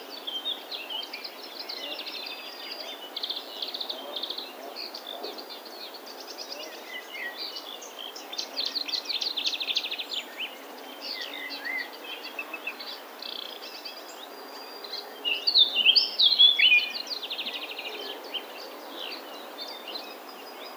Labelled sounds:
Marsh Warbler (Acrocephalus palustris)